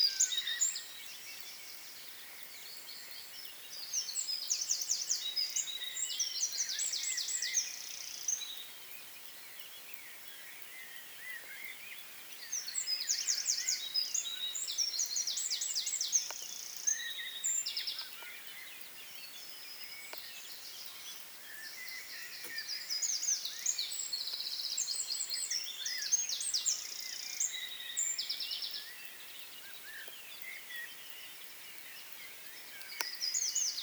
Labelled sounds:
Eurasian Wren (Troglodytes troglodytes)
- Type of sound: song